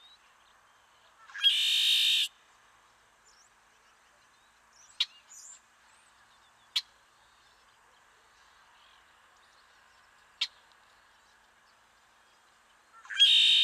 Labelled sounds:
Red-winged Blackbird (Agelaius phoeniceus)